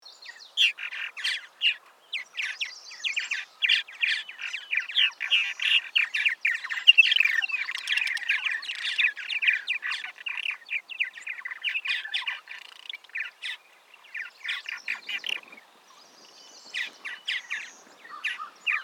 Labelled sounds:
Purple Martin (Progne subis)
- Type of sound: call, song
- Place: Minnesota (near Onamia), Mille Lacs County, Minnesota, United States
- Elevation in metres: 380
- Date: 2017-05-14 06:30
- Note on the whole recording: Calls from a colony of approximately 15-20 birds perched on a martin house that was mounted on a 15ft pole in the center of the parking lot for a picnic area. Cool and clear morning. Several times during the recording the entire flock flushed from the house and circled overhead before coming back. Recorded with internal mics of Sony PCM-M10. Light high-pass filtering below 1kHz